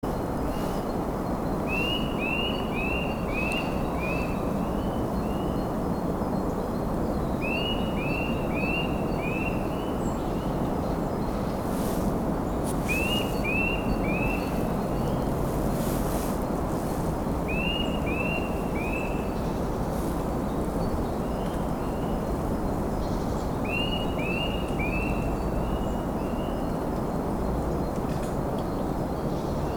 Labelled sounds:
Eurasian Nuthatch (Sitta europaea)
- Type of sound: call
- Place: Cheboksary, gorod Cheboksary, Республика Чувашская - Чувашия, Russian Federation
- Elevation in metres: 190
- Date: 2014-03-22 11:30